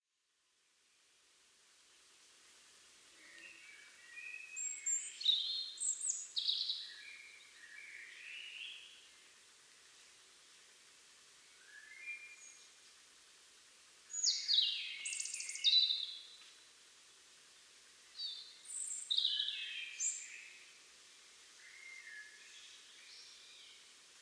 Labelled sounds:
European Robin (Erithacus rubecula)
- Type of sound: song
- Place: Hoenderloo, Apeldoorn, Gelderland, Netherlands
- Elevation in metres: 60
- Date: 2022-05-11 04:46